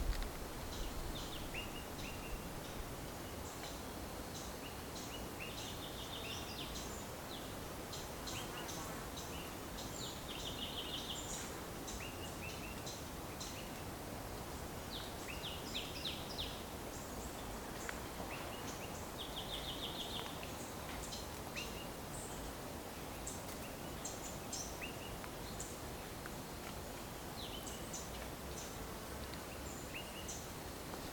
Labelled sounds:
Hooded Grosbeak (Hesperiphona abeillei)
- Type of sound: call
- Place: Finca El Pilar, San Cristobal El Bajo, Sacatepequez, Guatemala
- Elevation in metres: 1700
- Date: 2016-12-04 16:00